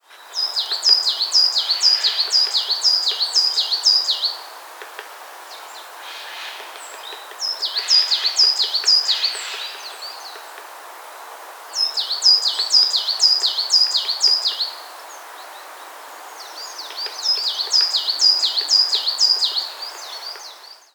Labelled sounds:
Coal Tit (Periparus ater)
- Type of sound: song
- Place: Tychy, Tychy, śląskie, Poland
- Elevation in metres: 260
- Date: 2019-02-27 12:00
- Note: Mixed forest, high pass filter 1600 Hz. ZOOM H1